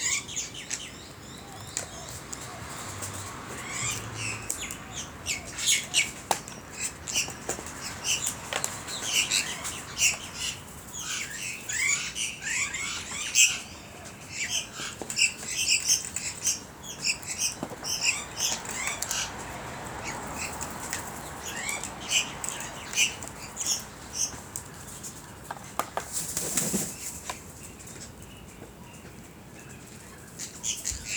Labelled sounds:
Common Myna (Acridotheres tristis)
- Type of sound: song